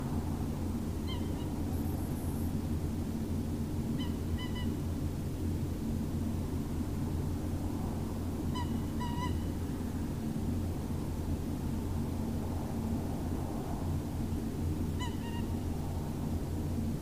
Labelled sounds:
Eurasian Coot (Fulica atra)
- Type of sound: call
- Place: Loosbroek, Bernheze, Noord-Brabant, Netherlands
- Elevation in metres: 10
- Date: 2021-05-02 01:46